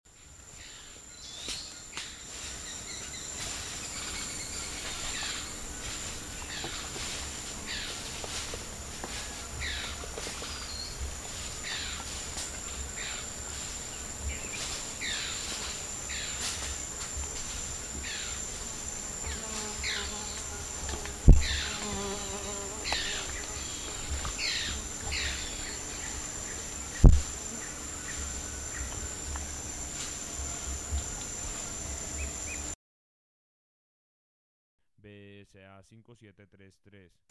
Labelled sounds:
White-plumed Antbird (Pithys albifrons)
- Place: PNN Chiribiquete, cunaré- Amú, Colombia
- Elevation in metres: 350
- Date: 2001-01-02